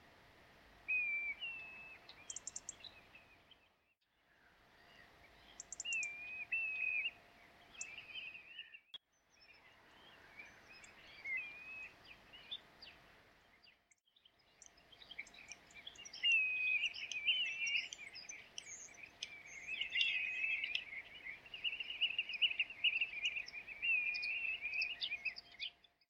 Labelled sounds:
Grey Plover (Pluvialis squatarola)
- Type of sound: call
- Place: L'Aiguillon-sur-Mer, Vendée, Pays de la Loire, France
- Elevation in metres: 0
- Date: 2019-01-01 12:00